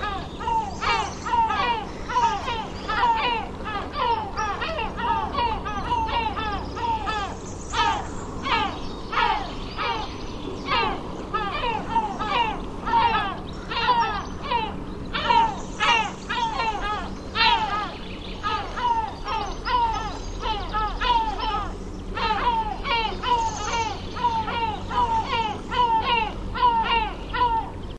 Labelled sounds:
Yellow-legged Gull (Larus michahellis)
- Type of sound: call